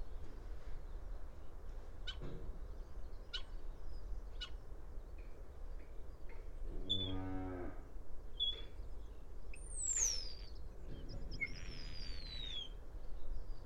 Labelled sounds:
Common Starling (Sturnus vulgaris)